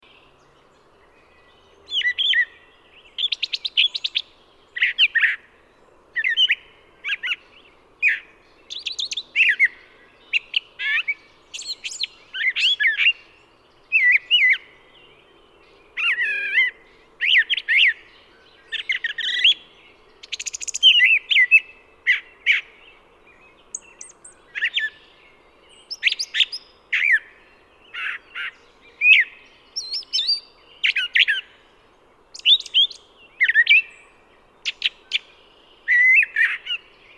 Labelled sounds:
Brown Thrasher (Toxostoma rufum)
- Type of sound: song
- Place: Elsen's Hill, DuPage County, Illinois, United States
- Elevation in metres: 240
- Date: 2020-05-11 07:59